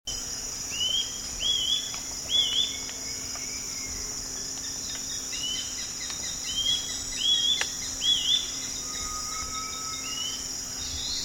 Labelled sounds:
Grey-crowned Flatbill (Tolmomyias poliocephalus)
- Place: PNN Chiribiquete, cunaré- Amú, Colombia
- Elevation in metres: 350
- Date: 2001-01-02